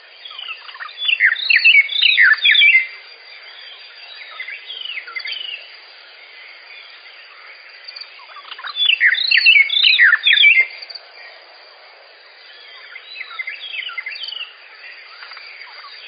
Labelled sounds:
White-browed Robin-Chat (Cossypha heuglini)